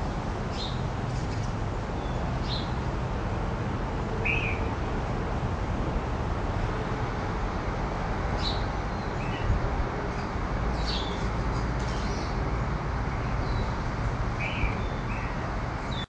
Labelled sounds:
House Sparrow (Passer domesticus)
- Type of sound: call